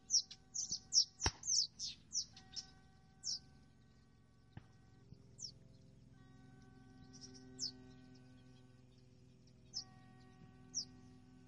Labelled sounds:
Black-headed Weaver (Ploceus melanocephalus)